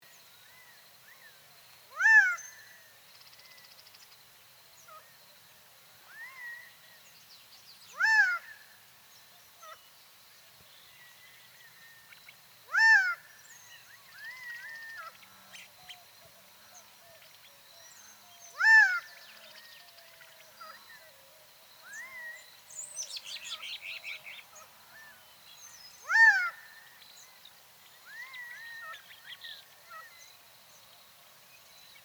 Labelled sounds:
Gambel's Quail (Callipepla gambelii)
- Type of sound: call, song
- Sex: male
- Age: adult
- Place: Cibola, La Paz County, Arizona, United States
- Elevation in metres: 70
- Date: 2020-05-07 06:00
- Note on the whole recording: About 10m away in mixed mesquite and quailbush. Makes a call in between its advertisement calls that sounds kind of like a Forest Falcon to me